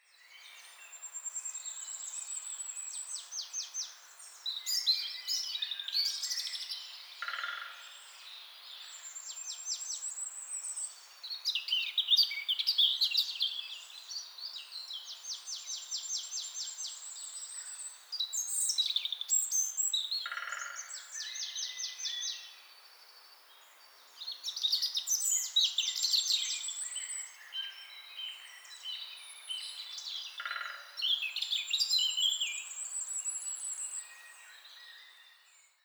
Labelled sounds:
Common Firecrest (Regulus ignicapilla)
- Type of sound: song
- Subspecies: ignicapilla
- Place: Marais de la Versoix, Chavannes-de-Bogis, Vaud, France
- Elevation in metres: 460
- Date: 2019-03-23 09:00